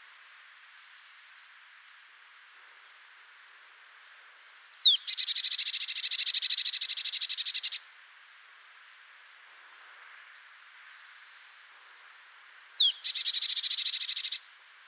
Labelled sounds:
Marsh Tit (Poecile palustris)
- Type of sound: alarm call